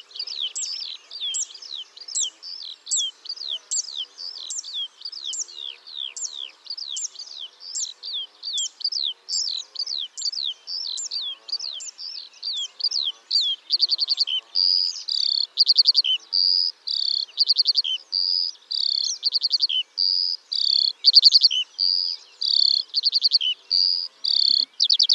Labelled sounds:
Eurasian Skylark (Alauda arvensis)
- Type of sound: song